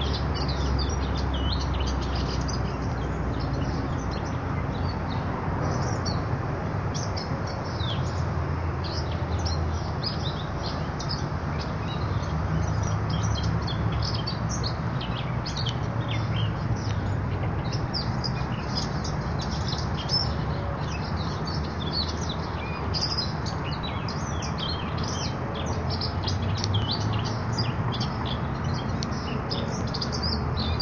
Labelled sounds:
Eurasian Blackcap (Sylvia atricapilla)
- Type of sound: song